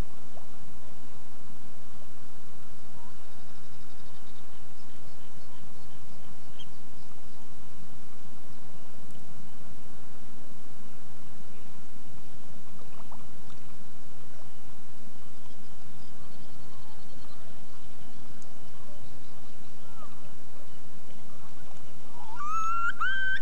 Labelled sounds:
Eurasian Oystercatcher (Haematopus ostralegus)
- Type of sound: nocturnal flight call